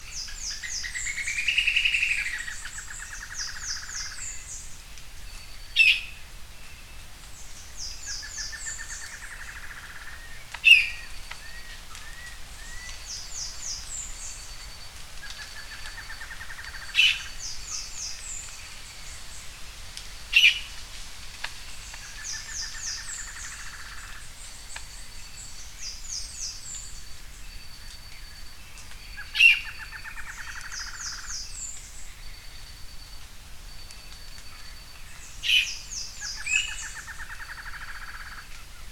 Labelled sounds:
Great Xenops (Megaxenops parnaguae)
- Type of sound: song
- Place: Chapada de Araripe, Ceará, Brazil
- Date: 2004-01-29 08:00
- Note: ID certainty 100%. (Archiv. tape 304 side A track 16 seq. B)